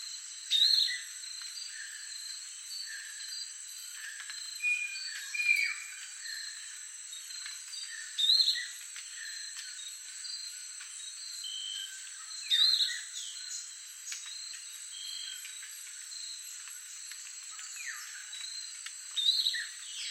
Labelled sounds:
Black-billed Flycatcher (Aphanotriccus audax)
- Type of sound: song
- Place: El Paujil ProAves Reserve, Santander, Colombia
- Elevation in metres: 190
- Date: 2016-12-27 06:30